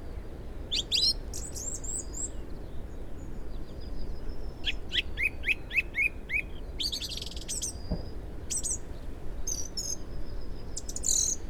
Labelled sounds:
Song Thrush (Turdus philomelos)
- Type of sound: song